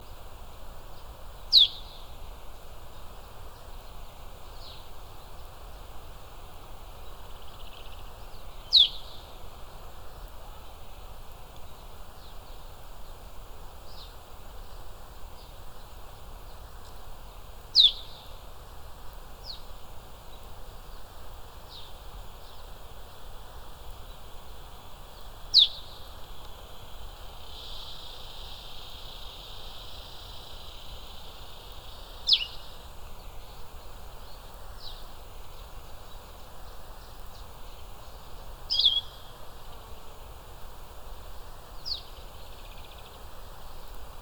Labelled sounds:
Chestnut-bellied Seedeater (Sporophila castaneiventris)
- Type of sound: call
- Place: Iracema falls, Presidente Figueiredo, Amazonas, Brazil
- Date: 2006-07-17 11:30
- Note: ID certainty 100%. (Archiv. tape 391 side B track 18 seq. A)